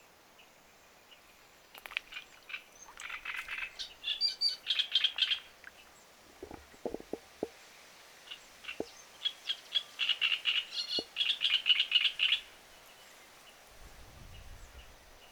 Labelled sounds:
Great Reed Warbler (Acrocephalus arundinaceus)
- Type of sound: song